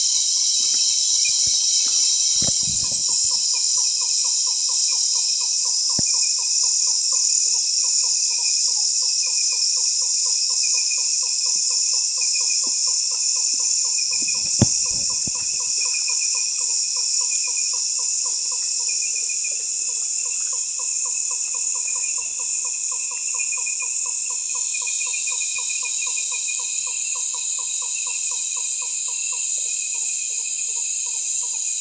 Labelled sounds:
Great Blue Turaco (Corythaeola cristata)
- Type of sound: call
- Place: Ankasa NP Ghana, Ghana
- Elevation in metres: 20
- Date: 2021-11-08 17:00